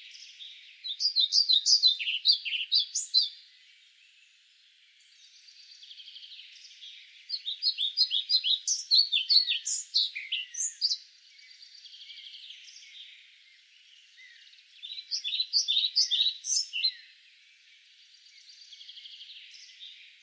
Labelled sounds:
European Pied Flycatcher (Ficedula hypoleuca)
- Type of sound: song